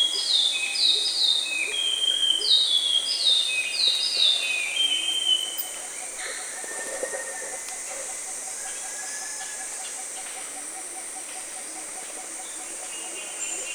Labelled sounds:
Yellow-bellied Gerygone (Gerygone chrysogaster)
- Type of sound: song
- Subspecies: chrysogaster
- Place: Kwatu Lodge (clearing location), Ketu River (Elevala River tributary), Western Province, Papua New Guinea
- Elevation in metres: 40
- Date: 2015-07-25 12:55